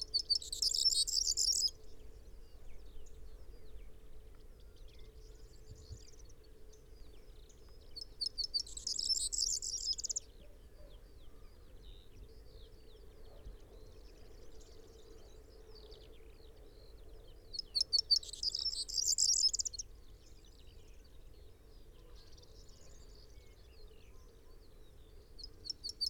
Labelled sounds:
Corn Bunting (Emberiza calandra)
- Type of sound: call